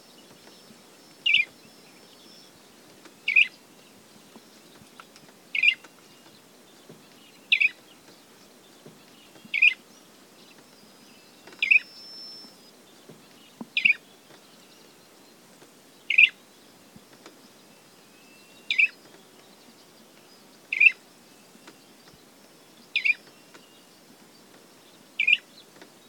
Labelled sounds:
Eastern Clapper Lark (Mirafra fasciolata)
- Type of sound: call
- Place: Kalkfontein, Jagersfontein rd, Bloemfonteinp, Free State, South Africa
- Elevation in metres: 1300
- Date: 2022-02-20 09:30